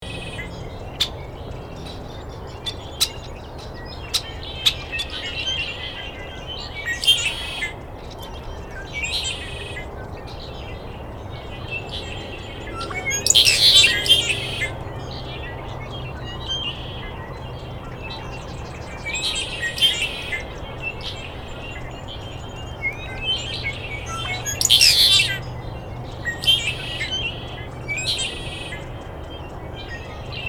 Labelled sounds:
Red-winged Blackbird (Agelaius phoeniceus)
- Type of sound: call, song
- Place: Stone Lake NWR, Sacramento County, California, United States
- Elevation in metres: 0
- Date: 2015-02-15 08:00